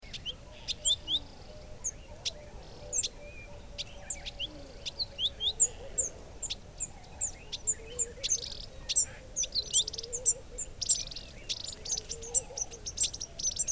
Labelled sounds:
Red-billed Firefinch (Lagonosticta senegala)
- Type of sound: Song
- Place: South Luangwa National Park Home, Zambia
- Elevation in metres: 520
- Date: 2006-08-30 06:00